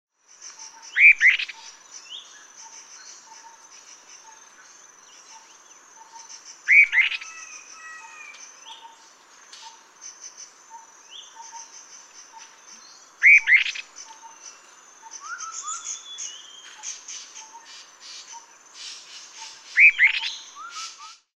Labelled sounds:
Streak-breasted Scimitar Babbler (Pomatorhinus ruficollis)